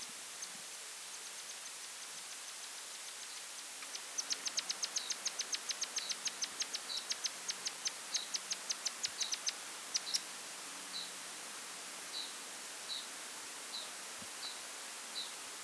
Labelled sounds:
Verdin (Auriparus flaviceps)
- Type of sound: call
- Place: Lincoln Ranch, Bill Williams River, Arizona, United States
- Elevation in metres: 260
- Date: 2015-01-14 13:15
- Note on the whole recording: High pass filter ran and amplified. Canyon Wren constantly calling throughout recording. Verdin calling from hillside above riparian/marsh from Foothill Palo Verdes